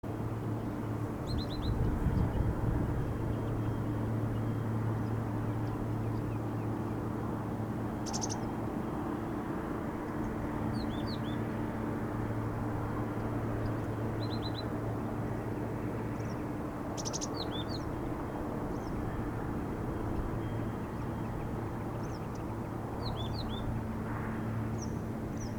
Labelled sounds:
Great Tit (Parus major)
- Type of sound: call
- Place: Noyabrsk, Gorod Noyabr'sk, Yamalo-Nenets Autonomous Okrug, Russian Federation
- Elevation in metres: 90
- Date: 2018-06-04 09:00